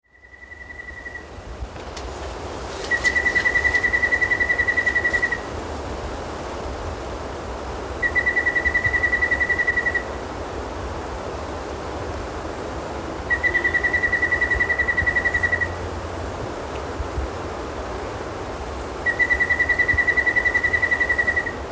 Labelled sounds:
Chestnut Antpitta (Grallaria blakei)
- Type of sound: song
- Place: ECOAN Lodge, Abra Patricia, San Martin, Peru
- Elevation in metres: 2300
- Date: 2008-11-01 08:00